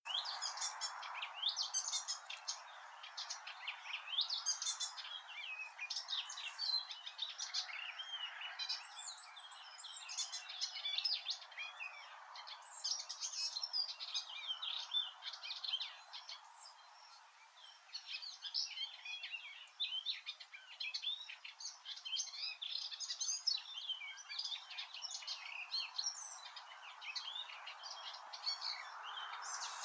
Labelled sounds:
Icterine Warbler (Hippolais icterina)
- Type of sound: song
- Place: Mala Kopanica, Općina Velika Kopanica, Brodsko-posavska županija, Croatia
- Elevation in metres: 80
- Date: 2020-05-04 09:30